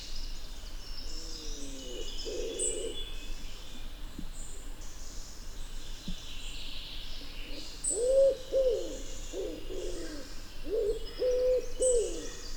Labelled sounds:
Common Wood Pigeon (Columba palumbus)
- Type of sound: song